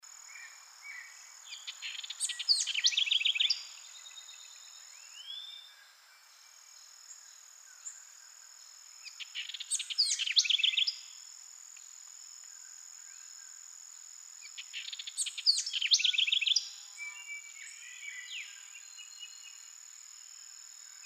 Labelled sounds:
House Wren (Troglodytes aedon)
- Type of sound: song
- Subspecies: intermedius
- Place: Reserva de la Biosfera Selva el Ocote, Chiapas, Mexico
- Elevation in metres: 800
- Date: 2015-03-20 09:29